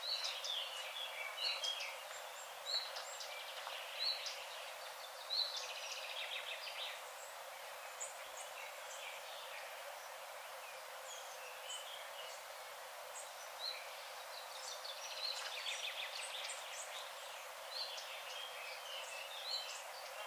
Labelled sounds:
Common Redstart (Phoenicurus phoenicurus)
- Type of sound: call